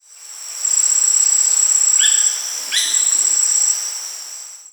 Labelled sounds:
Guianan Red Cotinga (Phoenicircus carnifex)
- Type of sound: call
- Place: Kourou, piste de la Montagne Plomb, French Guiana
- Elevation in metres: 10
- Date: 2020-01-13 16:30